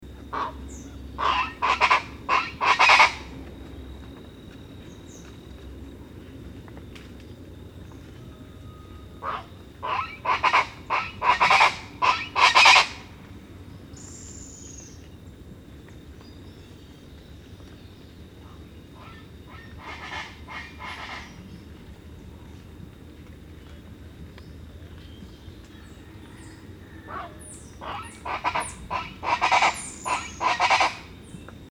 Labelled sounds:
Colombian Chachalaca (Ortalis columbiana)
- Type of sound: song
- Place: El 18, Valle del Cauca, Colombia
- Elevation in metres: 1700
- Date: 2010-06-22 09:00